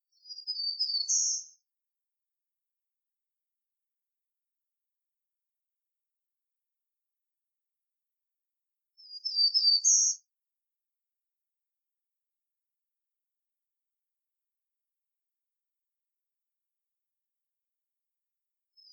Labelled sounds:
Townsend's Warbler (Setophaga townsendi)
- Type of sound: song